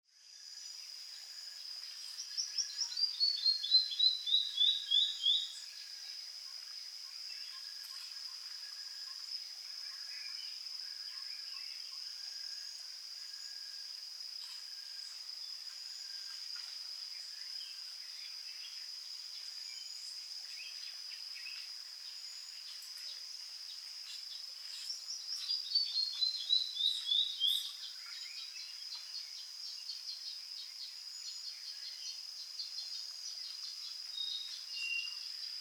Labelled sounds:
White-breasted Nigrita (Nigrita fusconotus)
- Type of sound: song
- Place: Buhoma, Bwindi Impenetrable Forest, Uganda
- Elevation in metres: 1500
- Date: 2015-03-01 16:50